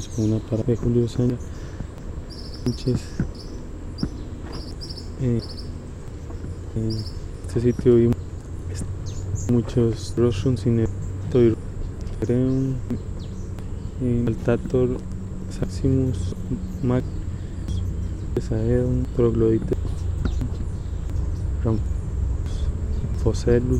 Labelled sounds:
Scaly-breasted Hummingbird (Phaeochroa cuvierii)
- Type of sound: song